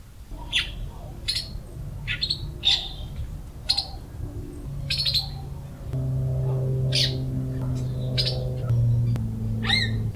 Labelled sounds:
Variable Oriole (Icterus pyrrhopterus)
- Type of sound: call
- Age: adult
- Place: Sede campestre da ADUFG, Hidrolândia, Goiás, Brazil
- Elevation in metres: 750
- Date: 2023-06-24 11:20
- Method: in the hand